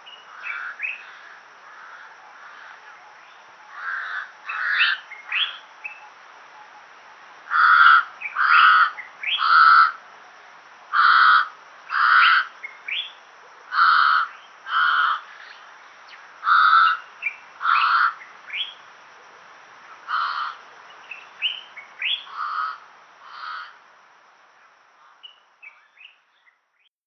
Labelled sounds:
Pied Crow (Corvus albus)
- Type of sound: call